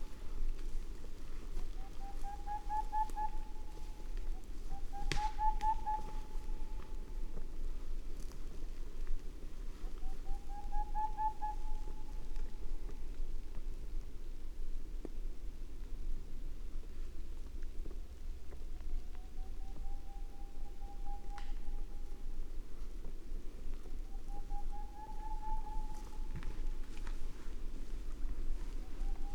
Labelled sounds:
Boreal Owl (Aegolius funereus)
- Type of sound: call